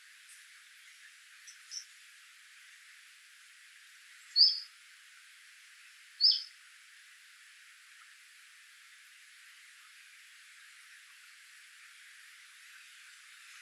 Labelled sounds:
Common Chiffchaff (Phylloscopus collybita)
- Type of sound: call